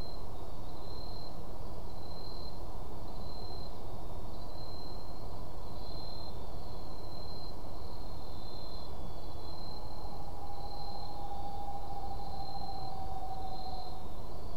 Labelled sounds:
Foothill Screech Owl (Megascops roraimae)